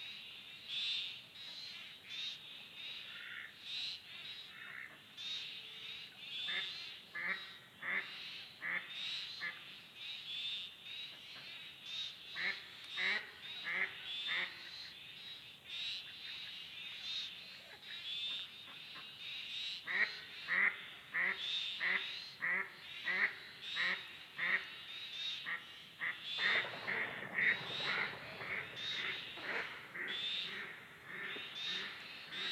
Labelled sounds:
Pacific Black Duck (Anas superciliosa)